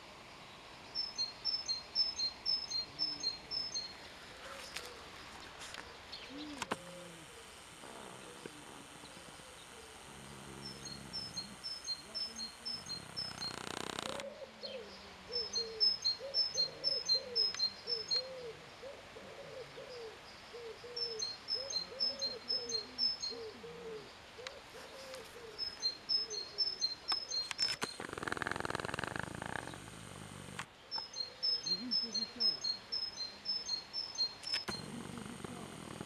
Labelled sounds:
Great Tit (Parus major)
- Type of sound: song